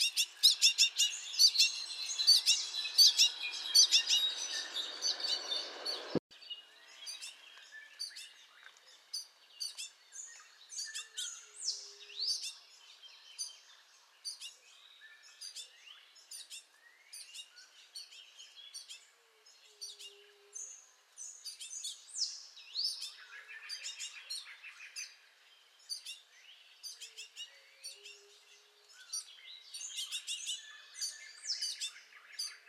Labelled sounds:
Black-headed Siskin (Spinus notatus)
- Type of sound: call